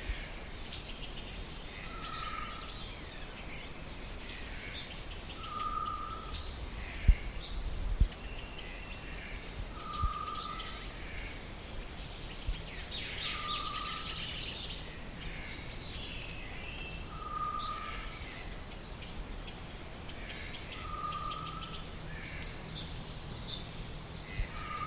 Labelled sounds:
Solitary Tinamou (Tinamus solitarius)
- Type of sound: song